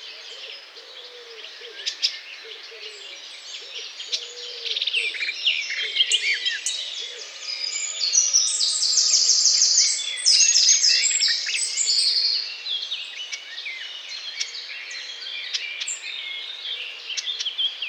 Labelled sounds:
Garden Warbler (Sylvia borin)